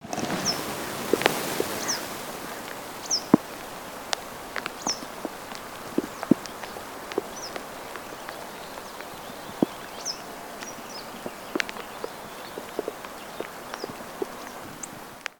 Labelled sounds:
Western Yellow Wagtail (Motacilla flava)
- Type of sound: call
- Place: Salekhard, Priuralsky District, Yamalo-Nenetskiy, Russian Federation
- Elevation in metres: 10
- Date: 2018-06-08 16:00